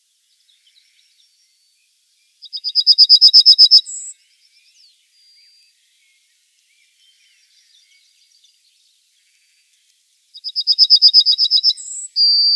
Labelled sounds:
Yellowhammer (Emberiza citrinella)
- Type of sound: song